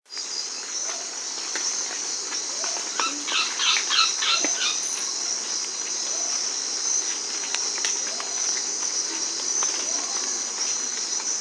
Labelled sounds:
Sulphur-bellied Tyrant-Manakin (Neopelma sulphureiventer)
- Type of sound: call
- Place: Reserva Extrativista Alto Juruá. Foz do Tejo, Brazil
- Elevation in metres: 220
- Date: 1999-09-27 16:30
- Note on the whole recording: High bushes with tangled vines on bank of river